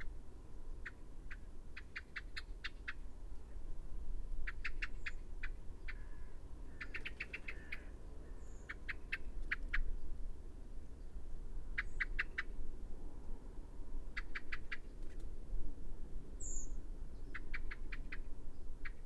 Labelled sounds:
Common Blackbird (Turdus merula)
- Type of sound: call